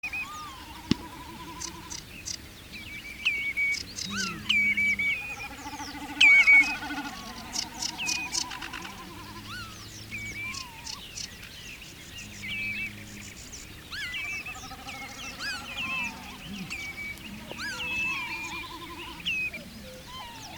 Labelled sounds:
Common Redshank (Tringa totanus)
- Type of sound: call
- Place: Khvadukasy, Krasnochetayskiy rayon, Chuvashia, Russian Federation
- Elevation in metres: 70
- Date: 2017-05-27 08:00